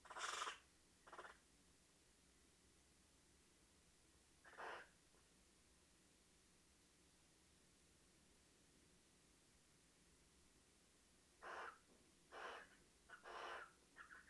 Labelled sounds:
Western Barn Owl (Tyto alba)